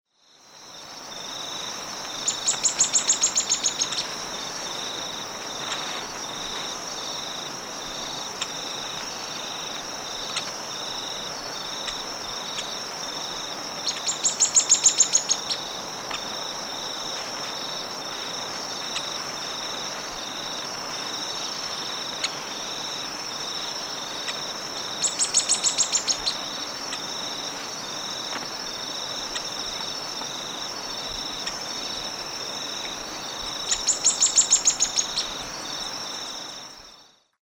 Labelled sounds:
Streaked Xenops (Xenops rutilans)
- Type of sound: song
- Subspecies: peruvianus
- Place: Zamora-Chinchipe: El Chorro area, SE of Zumba, Ecuador
- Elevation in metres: 1000